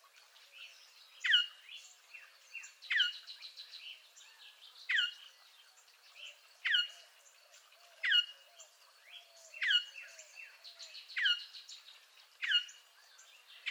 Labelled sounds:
Bullock's Oriole (Icterus bullockii)
- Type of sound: call